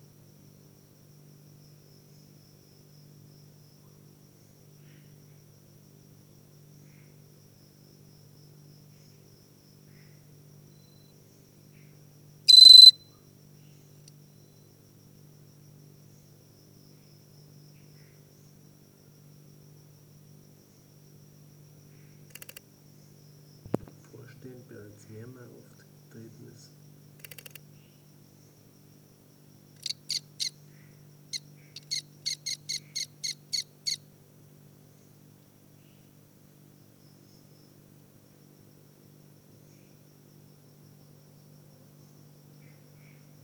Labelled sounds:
Trellius helverseni